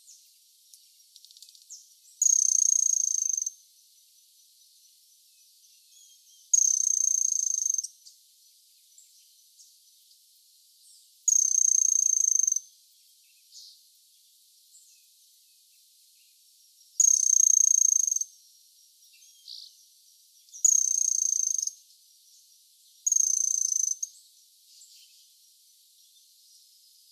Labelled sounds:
White-barred Piculet (Picumnus cirratus)
- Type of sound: song
- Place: Waldenor (West REGUA), RJ, Brazil
- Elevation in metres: 300
- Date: 2015-08-29 07:00